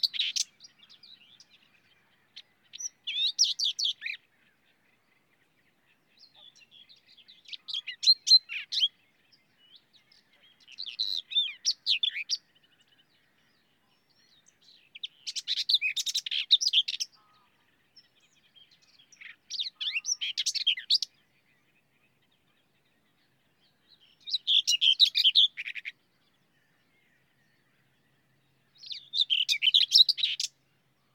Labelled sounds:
Common Whitethroat (Curruca communis)
- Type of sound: song